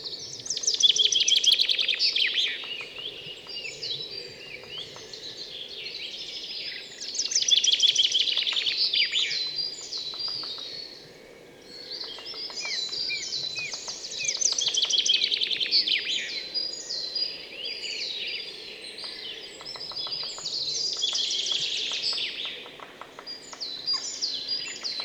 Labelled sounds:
Eurasian Three-toed Woodpecker (Picoides tridactylus)
- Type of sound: drumming